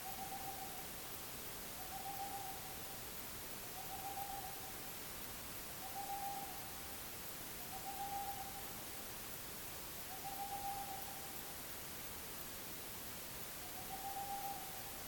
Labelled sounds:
Boreal Owl (Aegolius funereus)